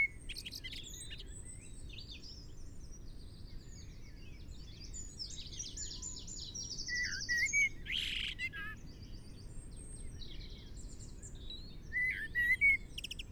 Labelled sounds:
Common Blackbird (Turdus merula)
- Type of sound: song